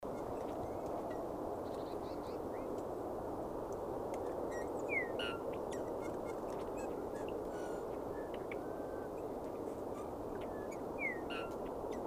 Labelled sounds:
Eurasian Bullfinch (Pyrrhula pyrrhula)
- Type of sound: song
- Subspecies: europaea
- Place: above Riedeben, Stubaier Alpen, Tirol, Austria
- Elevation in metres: 1350
- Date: 2011-02-23 15:10